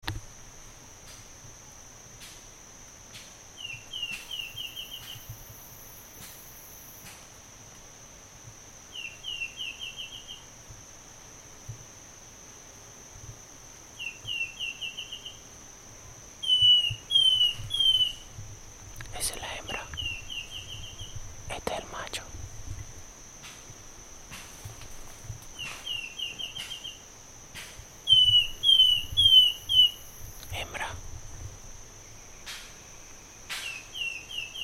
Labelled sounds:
Recurve-billed Bushbird (Clytoctantes alixii)
- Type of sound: call
- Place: Ayapaina, P.N Sierra de Perija, Machiques De Perijá, Zulia, Venezuela
- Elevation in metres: 1000
- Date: 2017-12-02 15:30